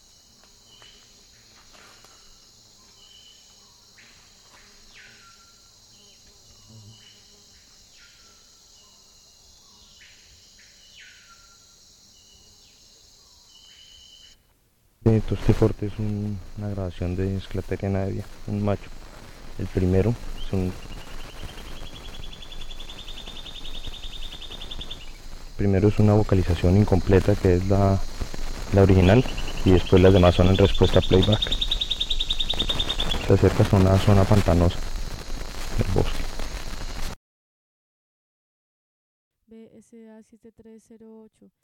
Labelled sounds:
Silvered Antbird (Sclateria naevia)